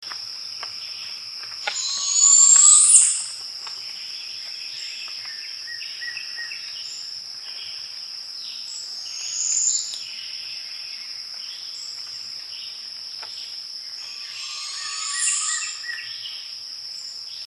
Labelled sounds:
Barred Owl (Strix varia)
- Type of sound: begging call
- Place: Congaree NP, SC, United States
- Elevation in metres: 30
- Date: 2006-06-13 10:00
- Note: a family group hunting